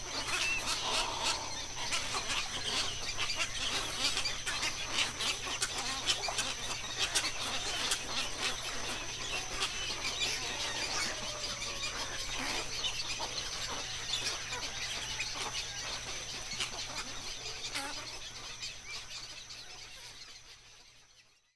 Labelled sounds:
Western Cattle Egret (Bubulcus ibis)
- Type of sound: call